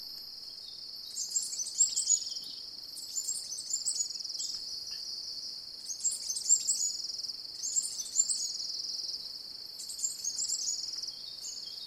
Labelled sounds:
Black Sunbird (Leptocoma aspasia)
- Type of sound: call
- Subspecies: auriceps
- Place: Jalan Logging Besar, East Morotai, Morotai Island, North Maluku, Indonesia
- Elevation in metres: 820
- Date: 2014-07-08 08:43
- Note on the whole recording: Vocalisation given by a female-type plumaged bird